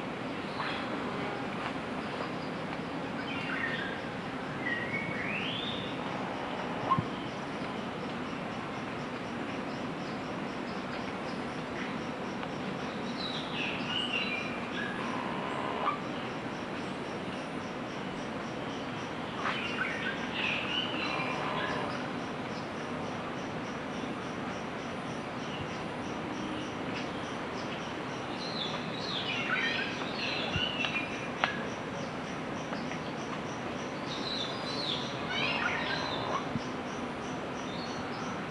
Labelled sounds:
Pemba Green Pigeon (Treron pembaensis)
- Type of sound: call